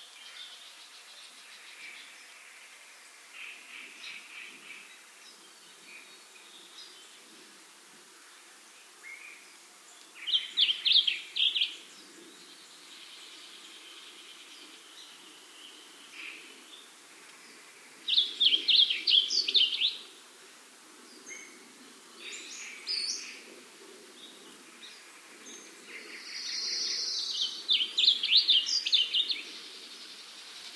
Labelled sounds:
Blue Grosbeak (Passerina caerulea)